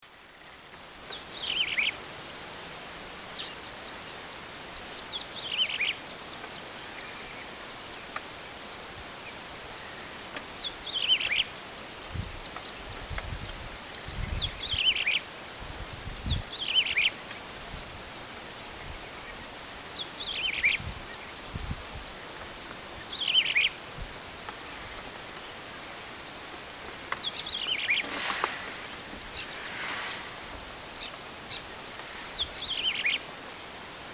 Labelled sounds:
Levaillant's Cisticola (Cisticola tinniens)
- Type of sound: song
- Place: Graaff-Reinet, Western District, Eastern Cape, South Africa
- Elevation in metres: 800
- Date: 2017-10-28 09:00